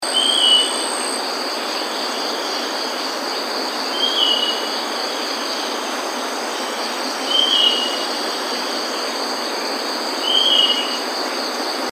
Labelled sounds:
Javan Black-capped Babbler (Pellorneum capistratum)
- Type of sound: song
- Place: Carita, West Java, Indonesia
- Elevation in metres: 240
- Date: 2012-11-01 07:45
- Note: Possibly same bird(s) as on XC142037